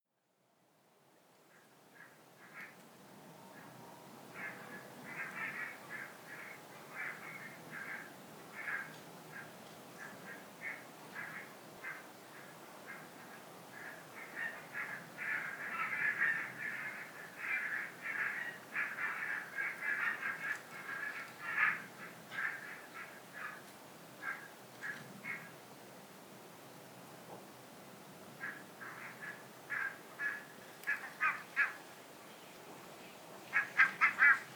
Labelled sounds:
Barnacle Goose (Branta leucopsis)
- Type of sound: flight call
- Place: Ida Gerhard, Netherlands
- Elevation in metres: 10
- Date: 2021-02-28 23:36